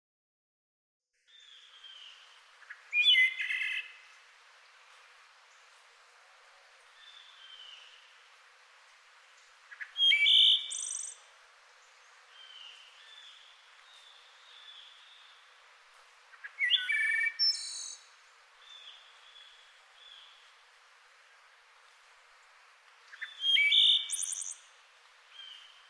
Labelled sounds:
Wood Thrush (Hylocichla mustelina)
- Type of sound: song
- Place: Sewanee, Franklin County, Tennessee, United States
- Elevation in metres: 580
- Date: 2007-05-03 18:58